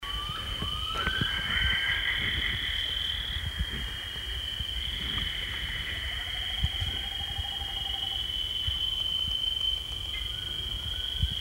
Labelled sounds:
'Santa Marta' Screech-Owl (Megascops sp)
- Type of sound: song
- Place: Magdalena: San Lorenzo ridge, Sierra Nevada de Santa Marta, Colombia
- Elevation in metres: 2150
- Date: 2007-02-14 18:30
- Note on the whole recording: First 110 s natural, rest after playback of a single song. Humid forest. Krabbe (2008) cut 4. Tape reference: A 106-126, -140, -146, -152, -157, -167